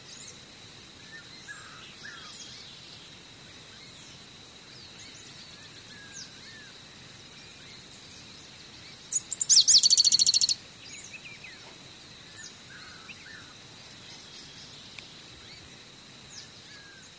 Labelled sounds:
Pale-headed Brushfinch (Atlapetes pallidiceps)
- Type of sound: song